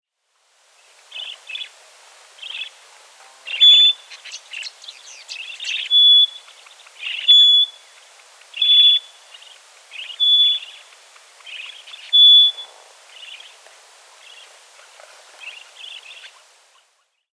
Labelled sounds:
Black Honeyeater (Sugomel niger)
- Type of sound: song
- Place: Sturt NP, Olive Downs area, New South Wales, Australia
- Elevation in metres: 190
- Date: 2020-08-25 07:00